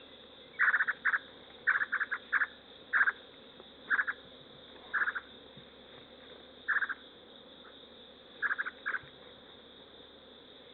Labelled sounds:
Northern Slaty Antshrike (Thamnophilus punctatus)
- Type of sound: call
- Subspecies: huallagae
- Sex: female
- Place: Quebrada Upaquihua, San Martin dept., Peru
- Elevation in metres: 260
- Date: 2015-06-27 08:00